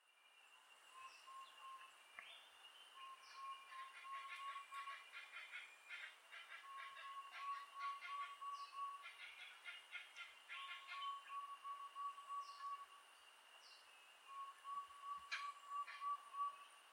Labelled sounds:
White-spotted Flufftail (Sarothrura pulchra)
- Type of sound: song
- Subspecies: pulchra
- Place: Parc National de la Forêt du Banco, Abidjan, Ivory Coast
- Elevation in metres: 30
- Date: 2016-07-24 10:45